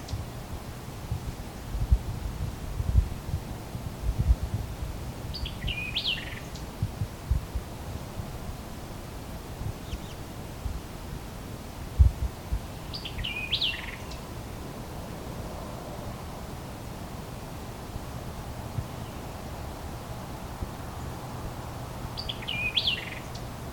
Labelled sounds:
White-eyed Vireo (Vireo griseus)
- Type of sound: song